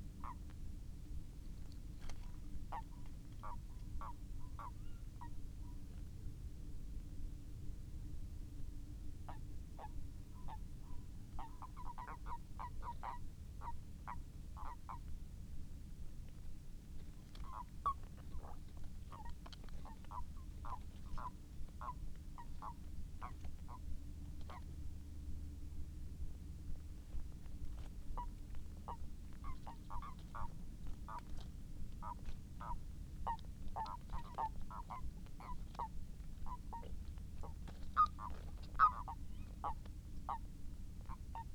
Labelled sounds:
Common Toad (Bufo bufo)
- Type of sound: advertisement call